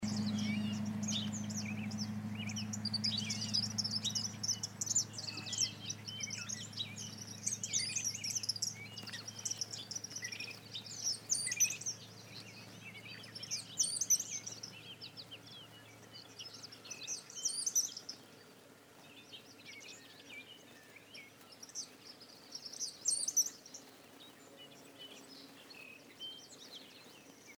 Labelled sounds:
Eastern Kingbird (Tyrannus tyrannus)
- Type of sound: song, subsong
- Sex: male
- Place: Hector (near Burdett), Schuyler County, New York, United States
- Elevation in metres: 550
- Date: 2020-05-22 13:00
- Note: Four eastern Kingbirds were squabbling around loudly chasing each other. I dont know if one was a female or all four were males